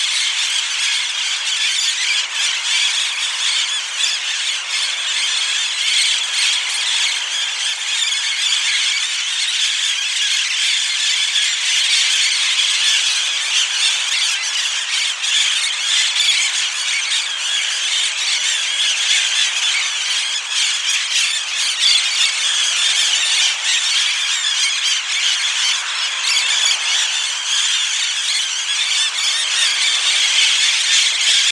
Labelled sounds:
Green Parakeet (Psittacara holochlorus)
- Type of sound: call